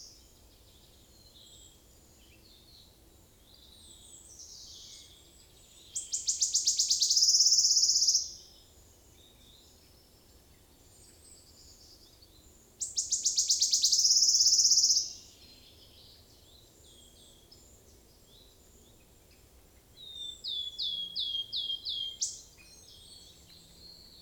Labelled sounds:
Wood Warbler (Phylloscopus sibilatrix)
- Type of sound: song